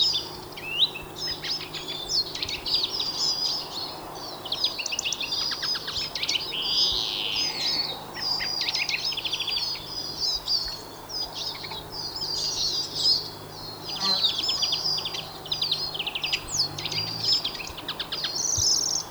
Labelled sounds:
European Greenfinch (Chloris chloris)
- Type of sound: song